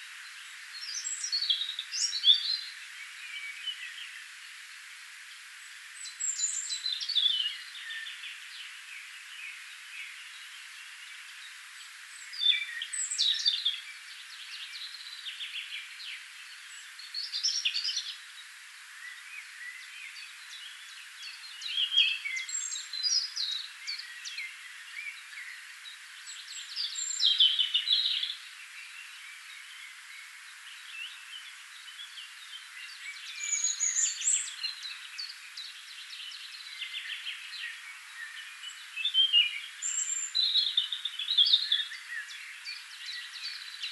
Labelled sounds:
European Robin (Erithacus rubecula)
- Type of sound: song